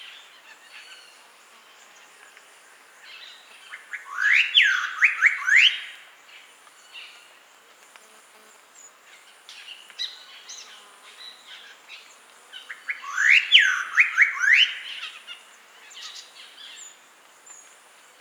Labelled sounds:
Striated Laughingthrush (Grammatoptila striata)
- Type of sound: song